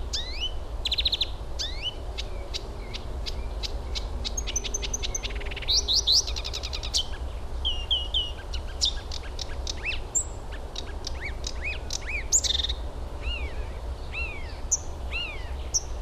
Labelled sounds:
Marsh Warbler (Acrocephalus palustris)
- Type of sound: song